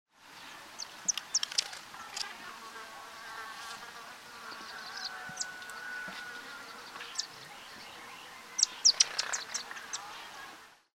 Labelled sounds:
Brown Firefinch (Lagonosticta nitidula)
- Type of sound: call
- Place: River wetland east of Mbala, Northern province, Zambia
- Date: 2016-09-16 10:00